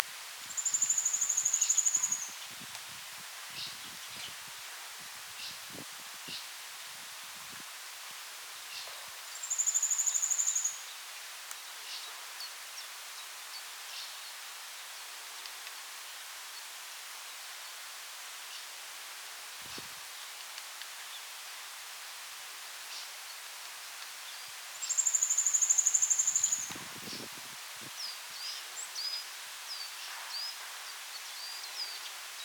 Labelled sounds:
Eurasian Wryneck (Jynx torquilla)
- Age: juvenile
- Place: Telkibánya, Gönc District, Borsod-Abaúj-Zemplén, Hungary
- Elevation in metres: 240
- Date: 2023-06-30 14:51